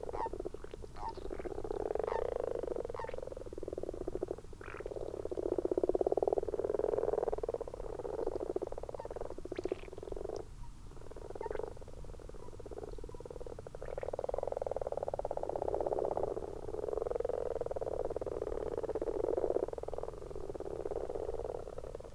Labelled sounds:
Common Frog (Rana temporaria)
- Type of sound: advertisement call